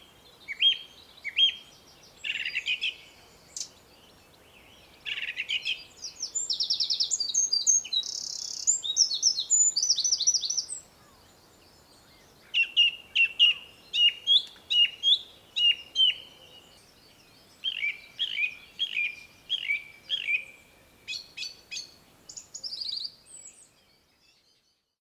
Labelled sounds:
Song Thrush (Turdus philomelos)